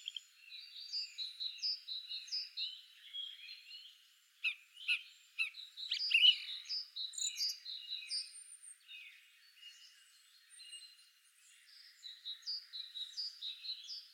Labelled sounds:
Song Thrush (Turdus philomelos)
- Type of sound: song